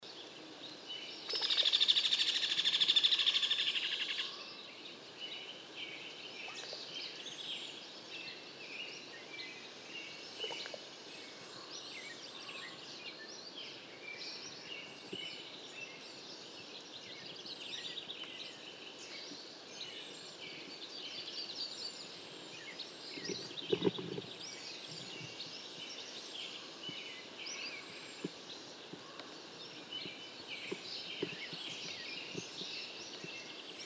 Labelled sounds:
Hairy Woodpecker (Leuconotopicus villosus)
- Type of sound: call, drumming
- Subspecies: monticola
- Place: Lower Penstemon CG, South Hills, Idaho, United States
- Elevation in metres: 2000
- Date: 2018-06-14 05:47